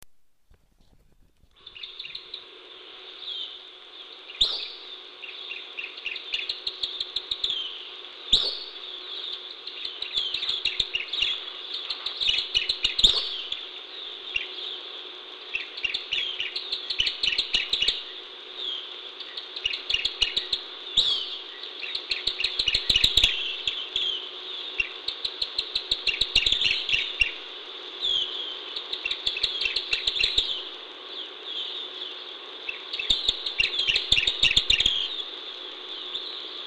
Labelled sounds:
Bar-throated Apalis (Apalis thoracica)
- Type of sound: call
- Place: Bergplaas road, Wilderness, S. Cape, South Africa
- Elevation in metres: 330
- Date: 2011-05-10